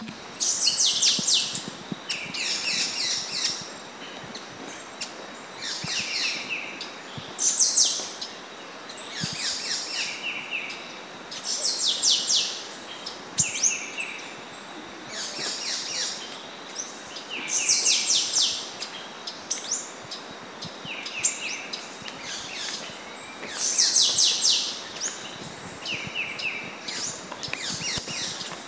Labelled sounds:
Black-faced Grosbeak (Caryothraustes poliogaster)
- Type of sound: call
- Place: Kuskawás, La Castilla, Matagalpa, Nicaragua
- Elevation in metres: 900
- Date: 2021-04-15 11:00
- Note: The recording was not modified signifincantly, just cutting the edges. Broadleaf forest edge